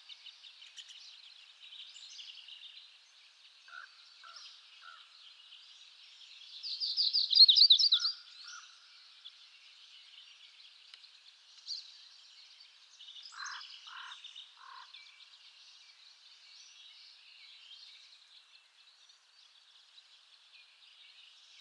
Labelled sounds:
Audubon's Warbler (Setophaga auduboni)
- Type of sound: song